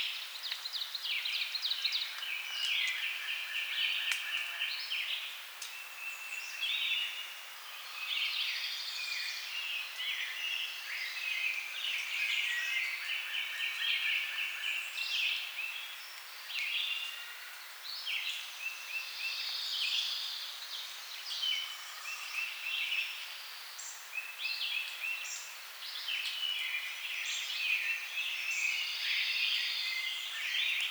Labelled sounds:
Red-eyed Vireo (Vireo olivaceus)
- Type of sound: song